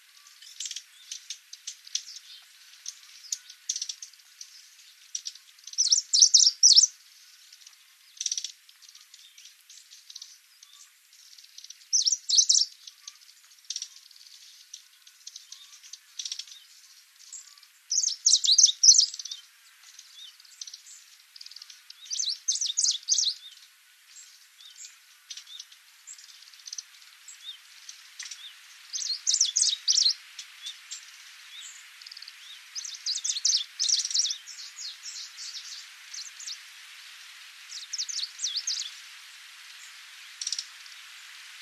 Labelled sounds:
Green Warbler (Phylloscopus nitidus)
- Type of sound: song